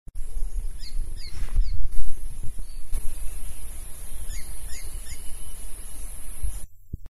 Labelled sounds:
Abyssinian Thrush (Turdus abyssinicus)
- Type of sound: call
- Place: Bufumbira, Kisoro, Western Region, Uganda
- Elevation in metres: 2400
- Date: 2014-11-17 10:30